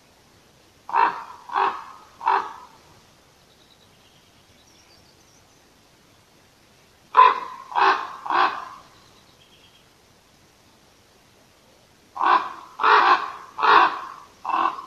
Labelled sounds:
Northern Raven (Corvus corax)
- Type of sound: call